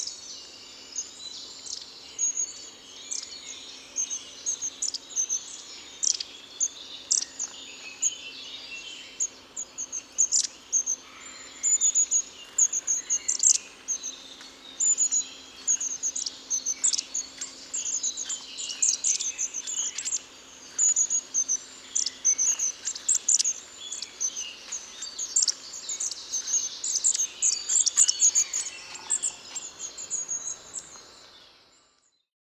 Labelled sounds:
Long-tailed Tit (Aegithalos caudatus)
- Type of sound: call